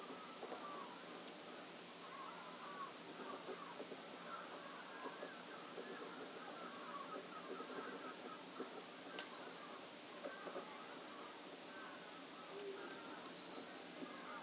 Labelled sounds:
Common Sandpiper (Actitis hypoleucos)
- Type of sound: call, flight call, nocturnal flight call
- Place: Knott End-on-Sea, Fylde, Lancashire, England, United Kingdom
- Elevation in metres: 0
- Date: 2021-04-30 02:58